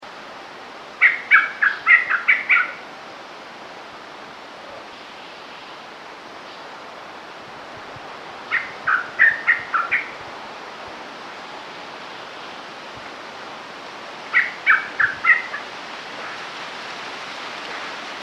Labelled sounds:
Stripe-faced Greenbul (Arizelocichla striifacies)
- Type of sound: song
- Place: Taita Hills, Chawia Forest, Kenya
- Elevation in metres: 1600
- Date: 2009-06-26